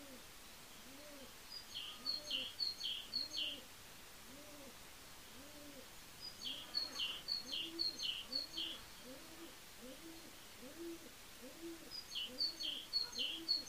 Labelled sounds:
Great Tit (Parus major)
- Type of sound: song